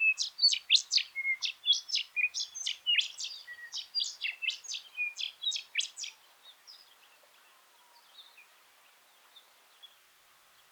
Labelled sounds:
Rufous Songlark (Cincloramphus mathewsi)
- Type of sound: song